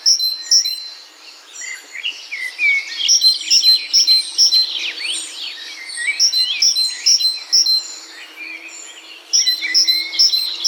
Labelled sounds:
Great Tit (Parus major)